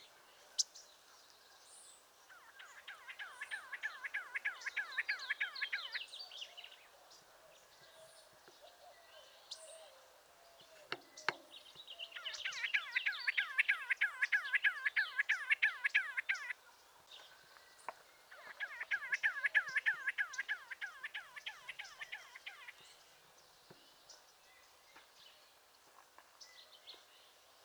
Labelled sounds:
Boucard's Wren (Campylorhynchus jocosus)
- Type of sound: song